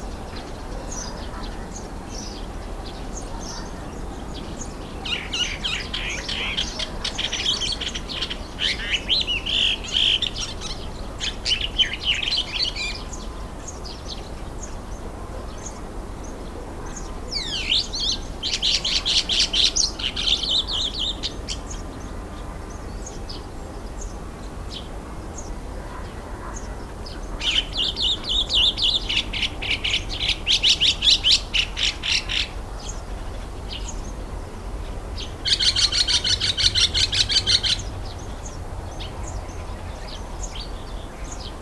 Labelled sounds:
Daurian Starling (Agropsar sturninus)